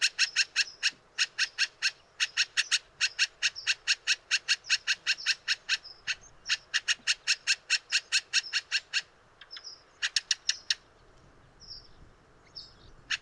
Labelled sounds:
Ring Ouzel (Turdus torquatus)